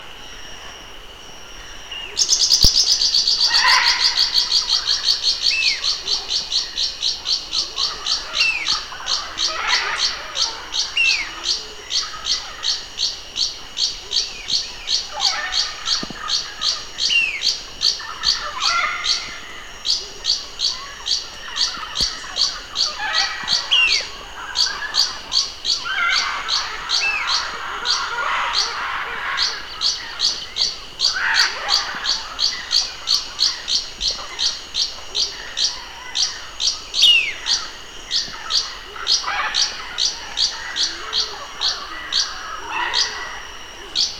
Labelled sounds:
Rufous-bellied Antwren (Isleria guttata)
- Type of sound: call
- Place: Lower Rio Caura area, Bolivar 50 -, Venezuela
- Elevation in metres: 100
- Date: 1997-03-25 07:00